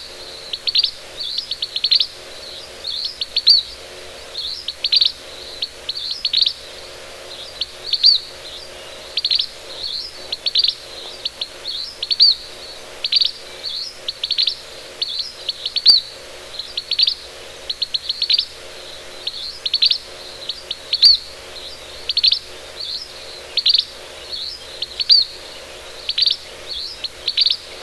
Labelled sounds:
Black-capped Flycatcher (Empidonax atriceps)
- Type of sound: dawn song